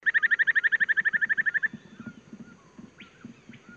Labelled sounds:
White-necked Puffbird (Notharchus hyperrhynchus)
- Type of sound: song
- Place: ACTS, Loreto, Peru
- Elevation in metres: 110
- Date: 2015-05-21 07:30